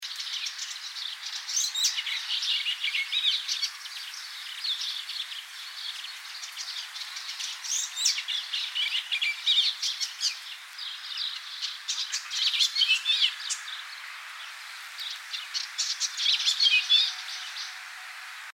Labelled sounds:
Eastern Olivaceous Warbler (Iduna pallida)
- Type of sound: song
- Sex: male
- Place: Skarinou, Larnaca, Cyprus
- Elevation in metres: 170
- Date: 2022-04-26 07:30